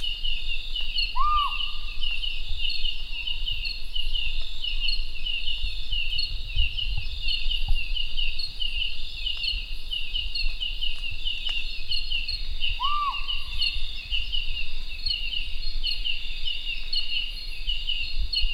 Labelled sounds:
Rinjani Scops Owl (Otus jolandae)
- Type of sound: song
- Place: Sambelia, East Lombok Regency, West Nusa Tenggara, Indonesia
- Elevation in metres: 850
- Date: 2008-08-29 20:30
- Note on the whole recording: Recorded at Senaru, so indicated location of the recording is approximate only